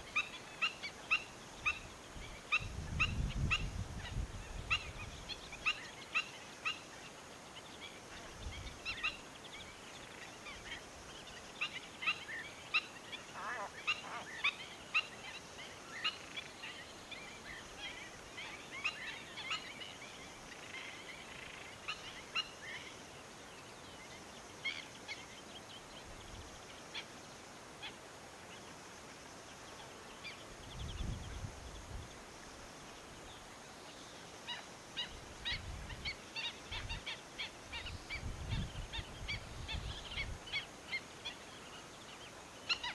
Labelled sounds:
Black-winged Stilt (Himantopus himantopus)
- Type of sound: call